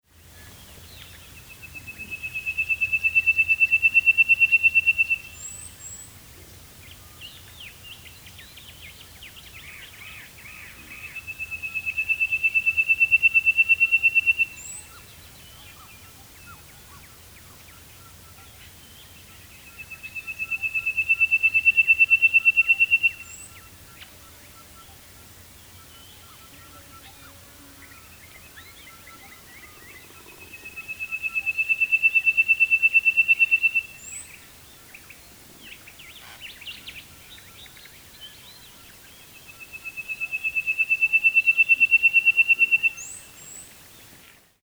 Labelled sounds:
Chestnut Quail-thrush (Cinclosoma castanotum)
- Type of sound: call
- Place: Nombinnie Nature Reserve, New South Wales, Australia
- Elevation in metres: 160
- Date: 2016-09-16 07:00
- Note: Mallee woodland containing Broombush understorey